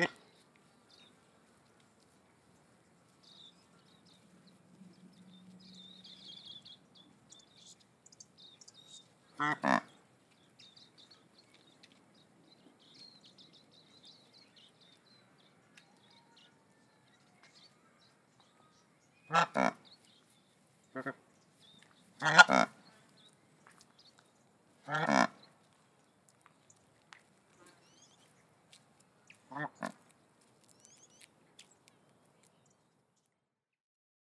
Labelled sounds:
Cape Barren Goose (Cereopsis novaehollandiae)
- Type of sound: call